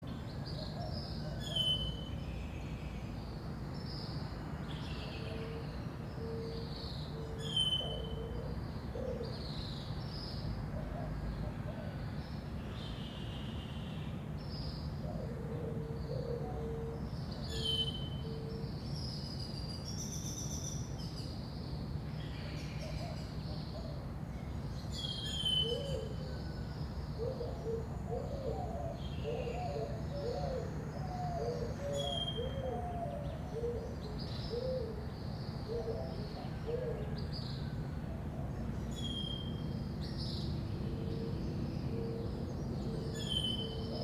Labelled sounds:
Greater Antillean Grackle (Quiscalus niger)
- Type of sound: call, song
- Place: Puerto Plata, Dominican Republic
- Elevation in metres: 60
- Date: 2015-01-21 06:00